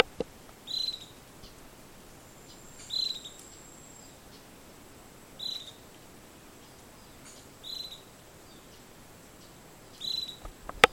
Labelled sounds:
Tropical Pewee (Contopus cinereus)
- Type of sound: song
- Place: Camino Vigia Chico, Quintana Roo, Mexico
- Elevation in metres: 10
- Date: 2017-01-17 17:00